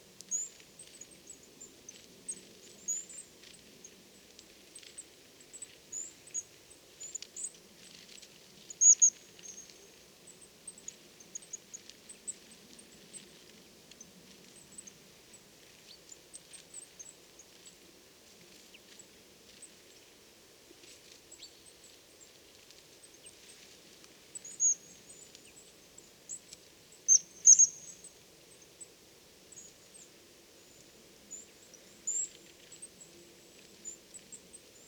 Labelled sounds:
European Crested Tit (Lophophanes cristatus)